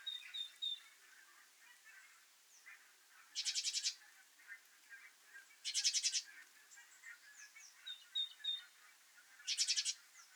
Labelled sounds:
Great Tit (Parus major)
- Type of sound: alarm call
- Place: Bernissart, Hainaut, Wallonie, Belgium
- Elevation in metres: 20
- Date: 2019-02-06 15:30